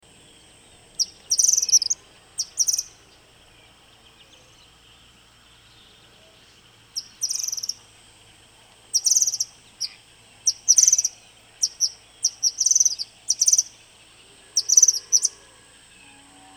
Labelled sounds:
White-throated Kingbird (Tyrannus albogularis)
- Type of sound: song
- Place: Pousada Piuval, Transpantaneira km 12, MT, Brazil
- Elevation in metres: 120
- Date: 2012-10-11 05:15
- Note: natural vocalization; song (not quite full dawn song I think) from one of a pair sitting on the top of a short tree right next to the lodge buildings, set amid fairly open savannah-like habitat